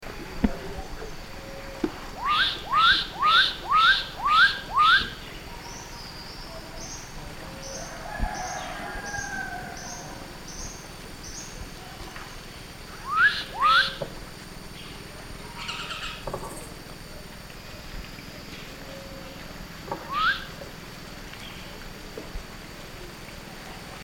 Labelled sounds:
Black-capped Donacobius (Donacobius atricapilla)
- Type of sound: call
- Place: Maraã, Amazonas, Brazil
- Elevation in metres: 50
- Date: 2014-05-22 16:30